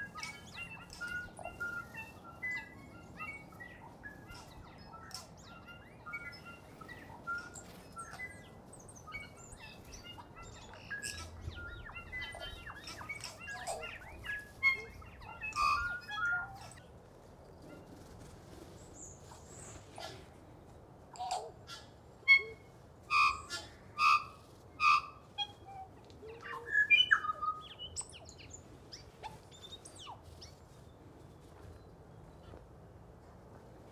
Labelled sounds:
New Zealand Bellbird (Anthornis melanura)
- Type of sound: song